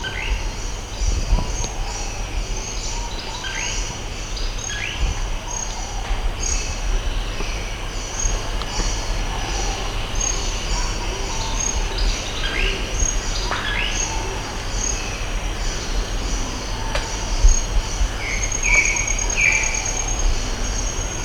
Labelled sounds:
Blue-crowned Manakin (Lepidothrix coronata)
- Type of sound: call
- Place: Bilsa Research Station, Ecuador
- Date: 2002-09-08 08:45
- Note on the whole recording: Perch height 3 m. Distance to mike: 10 m. Response to playback. Bird approached on playback. calls and mechanical wing whirrs of single bird, race minuscula. Habitat: Evergreen foothill forest. Ref: EC05A100